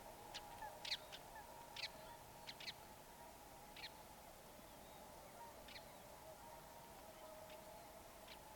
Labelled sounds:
Eurasian Tree Sparrow (Passer montanus)
- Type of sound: flight call
- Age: adult
- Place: Gmina Rydzyna (near Tarnowałąka), leszczyński, Greater Poland Voivodeship, Poland
- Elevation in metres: 80
- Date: 2022-03-06 09:40
- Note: Partially flooded large meadow complex. 2 birds. Recorder Zoom H5+Sennheiser MKE600. No edit